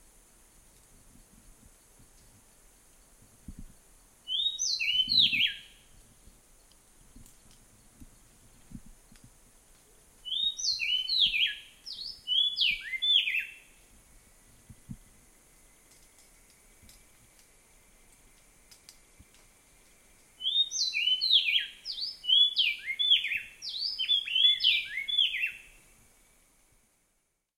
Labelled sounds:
Spot-breasted Wren (Pheugopedius maculipectus)
- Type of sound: song